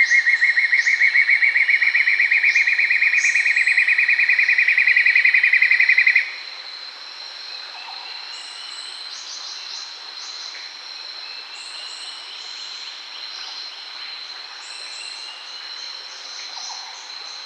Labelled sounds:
Black-and-yellow Broadbill (Eurylaimus ochromalus)
- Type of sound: song